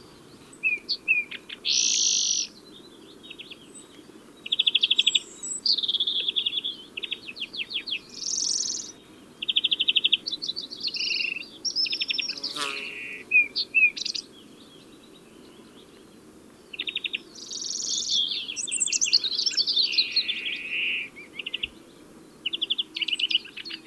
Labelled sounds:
European Greenfinch (Chloris chloris)
- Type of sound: song